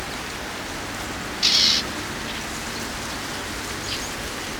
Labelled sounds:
Eurasian Reed Warbler (Acrocephalus scirpaceus)
- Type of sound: call
- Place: Lattes, Hérault, Languedoc-Roussillon Midi-Pyrénées, France
- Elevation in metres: 0
- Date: 2023-10-19 08:30